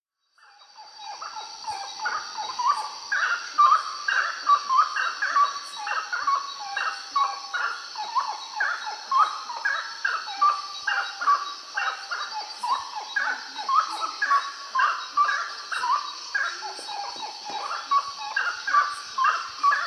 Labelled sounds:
Grey-cowled Wood Rail (Aramides cajaneus)
- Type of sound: song
- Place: Palmichal area, Carabobo 600 -, Venezuela
- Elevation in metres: 1400
- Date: 2007-07-26 20:00